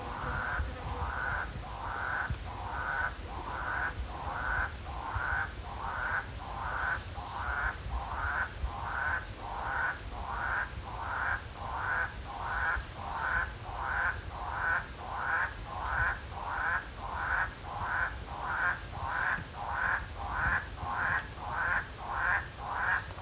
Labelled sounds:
Forbes's Forest Rail (Rallicula forbesi)
- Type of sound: song